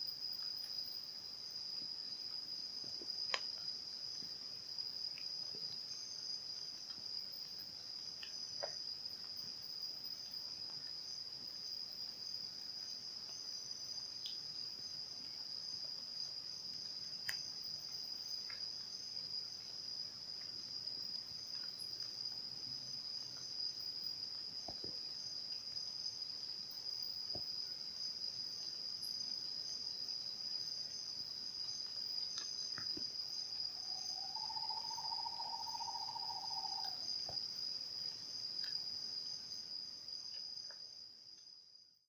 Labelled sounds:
Black-capped Screech Owl (Megascops atricapilla)
- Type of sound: song